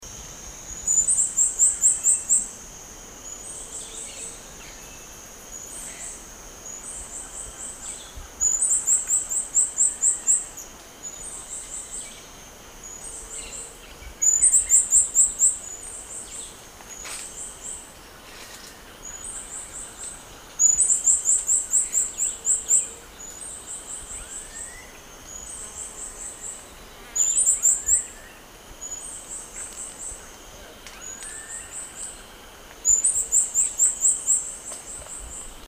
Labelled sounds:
White-chinned Sapphire (Chlorestes cyanus)
- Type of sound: birds
- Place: PM Peru Picota ? song, song of, Peru
- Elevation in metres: 2
- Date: 2011-09-26 3:00